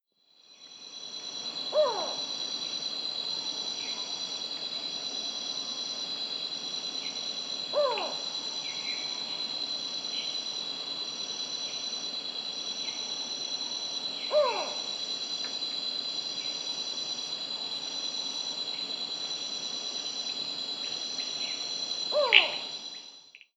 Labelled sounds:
Barred Eagle-Owl (Bubo sumatranus)
- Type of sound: call
- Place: nr. Lesan Protection Forest, Kabupaten Berau, Kalimantan Timur, Indonesia
- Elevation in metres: 90
- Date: 2019-07-18 21:00
- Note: ID resolved, see forum. Possibly an owl? Heard several times in the area after dark. An apparent small owl (scops-type) seen briefly, shortly before the recording was made but it doesn't seem to match any theoretical species in the area. Mature secondary forest with high species richness